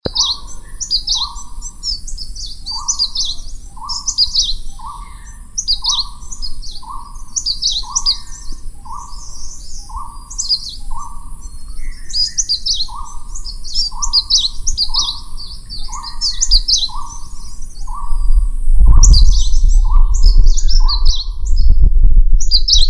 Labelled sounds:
Davison's Leaf Warbler (Phylloscopus intensior)
- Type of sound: call
- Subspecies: muleyitensis
- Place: Doi Lang, Chiang Mai, Thailand
- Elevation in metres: 1500
- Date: 2013-02-08 10:00
- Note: Very common at Doi Lang